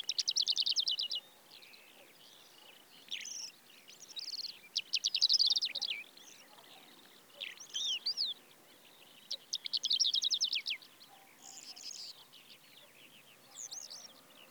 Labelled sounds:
Greater Short-toed Lark (Calandrella brachydactyla)
- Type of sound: song